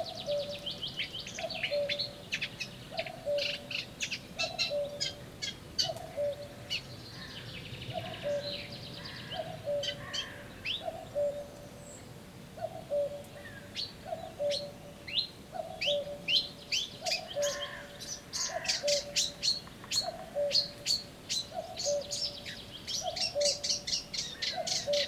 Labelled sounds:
Eurasian Reed Warbler (Acrocephalus scirpaceus)
- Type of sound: song